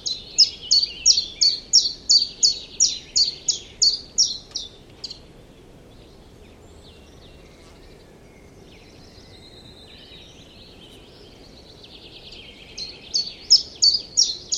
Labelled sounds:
Common Chiffchaff (Phylloscopus collybita)
- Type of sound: song